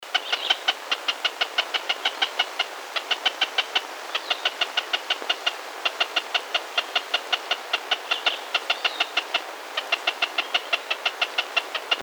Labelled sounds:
Pinto's Spinetail (Synallaxis infuscata)
- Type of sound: alarm call
- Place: Quebrangulo, Alagoas, Brazil
- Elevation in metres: 360